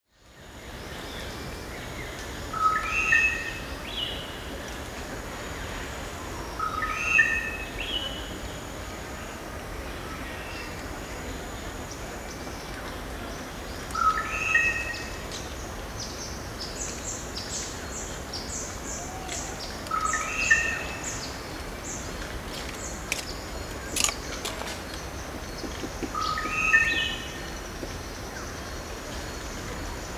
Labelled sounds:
Rufous Treepie (Dendrocitta vagabunda)
- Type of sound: song
- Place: Bardia National Park, Bheri, Mid-Western Region, Nepal
- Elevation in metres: 180
- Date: 2023-02-25 08:00